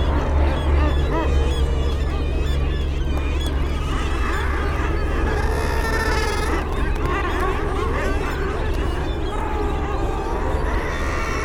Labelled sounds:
Common Murre (Uria aalge)